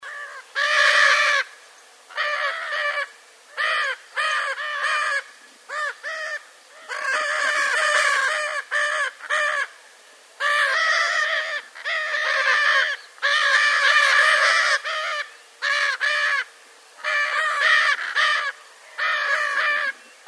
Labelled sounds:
Lear's Macaw (Anodorhynchus leari)
- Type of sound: flight call
- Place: Fazenda Nova Esperança, 40km east of Canudos, BA, Brazil
- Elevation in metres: 310
- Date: 2007-09-17 06:31
- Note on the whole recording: Several birds (out of about 30 in the flock) that were circling low overhead. This is a true stereo recording